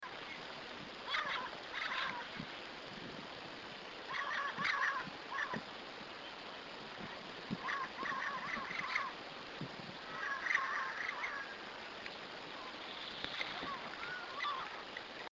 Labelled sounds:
Turquoise-fronted Amazon (Amazona aestiva)
- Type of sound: call
- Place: Eldorado, Mato Grosso do Sul state, Brazil
- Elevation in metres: 340
- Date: 2006-07-23 18:00